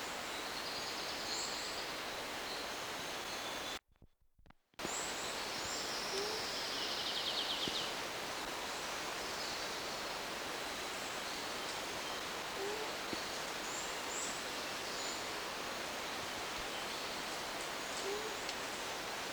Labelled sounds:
Scaly Ground Roller (Geobiastes squamiger)
- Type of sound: song